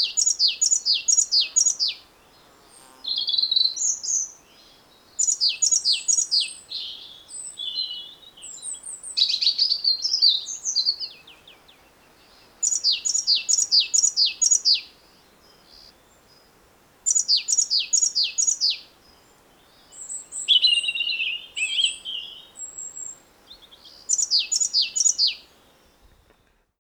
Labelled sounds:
African Blue Tit (Cyanistes teneriffae)
- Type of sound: song